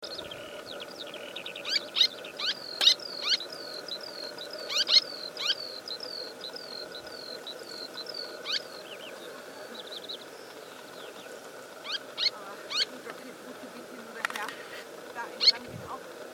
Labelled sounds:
Little Tern (Sternula albifrons)
- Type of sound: call
- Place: Nationalpark Vadehavet, Fanø, Region Syddanmark, Denmark
- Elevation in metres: 0
- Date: 2011-05-06